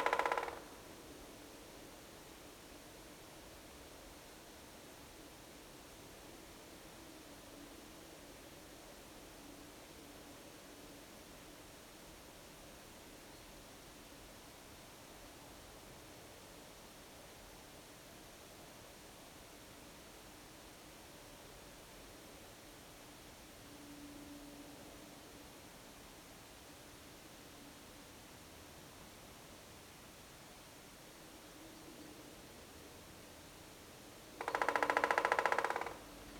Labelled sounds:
Eurasian Three-toed Woodpecker (Picoides tridactylus)
- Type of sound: drumming